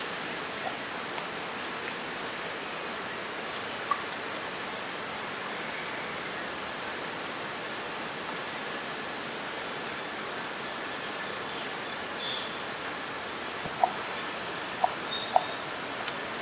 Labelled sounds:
Burnished-buff Tanager (Stilpnia cayana)
- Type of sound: call
- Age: adult
- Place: Reserva Biológica de Pedra Talhada, Quebrangulo, Alagoas, Brazil
- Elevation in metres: 600
- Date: 2022-01-10 9:35